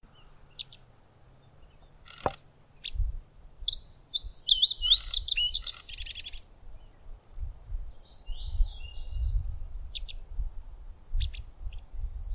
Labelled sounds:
Sooty Fox Sparrow (Passerella unalaschcensis)
- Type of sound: song
- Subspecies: sinuosa
- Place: Elmendorf Air Force Base, Anchorage, Alaska, United States
- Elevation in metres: 60
- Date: 2017-05-27 10:30
- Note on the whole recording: sinuosa 7 in photos; zaboria singing in background